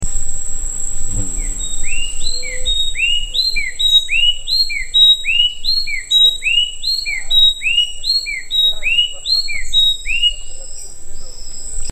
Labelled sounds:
Stripe-throated Wren (Cantorchilus leucopogon)
- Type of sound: song
- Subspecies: leucopogon
- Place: Maldonado, Esmeraldas, Ecuador
- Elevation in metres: 35
- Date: 2010-01-26 09:33
- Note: natural vocalization 1 song bout, a pair nesting